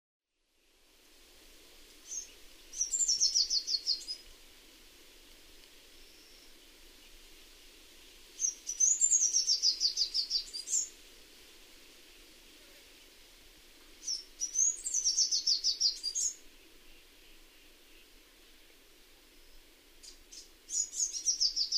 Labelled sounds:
Olive-bellied Sunbird (Cinnyris chloropygius)
- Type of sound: song
- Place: Shai Hills Resource Reserve, Ghana
- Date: 2022-03-10 10:00